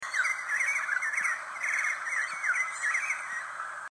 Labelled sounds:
Striped Honeyeater (Plectorhyncha lanceolata)
- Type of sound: call
- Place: Fingal Head, New South Wales, Australia
- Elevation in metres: 0
- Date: 2012-08-22 08:00
- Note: One or two birds calling from a tree